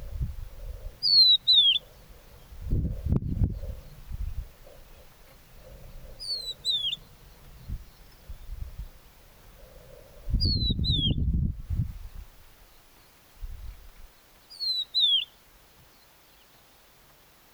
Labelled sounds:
Rufous-naped Lark (Mirafra africana)
- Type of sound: song